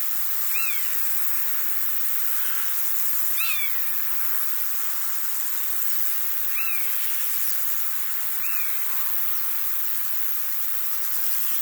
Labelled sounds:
Common Buzzard (Buteo buteo)
- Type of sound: flight call